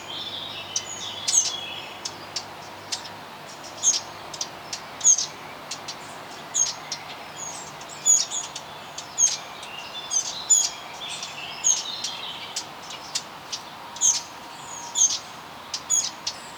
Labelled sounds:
Eurasian Blackcap (Sylvia atricapilla)
- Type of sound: begging call